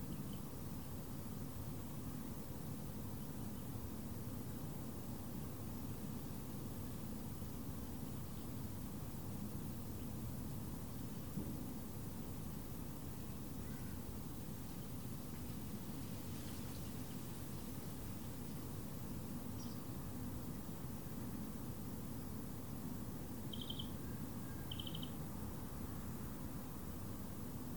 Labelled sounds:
European Greenfinch (Chloris chloris)
- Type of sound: call, flight call
- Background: Passer domesticus 2 s (but may be also chloris chloris)
- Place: Amersfoort, Graaf Janlaan, Utrecht, Netherlands
- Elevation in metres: 10
- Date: 2018-11-17 19:00
- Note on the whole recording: some similar calls same night, varying, different from passer domesticus? First two calls also from chloris chloris, song phrase. Not flight call, bird asleep and disturbed by noise